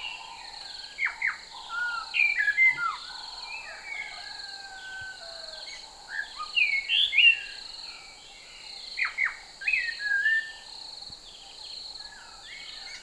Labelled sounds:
Rufous-tailed Palm Thrush (Cichladusa ruficauda)
- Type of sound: song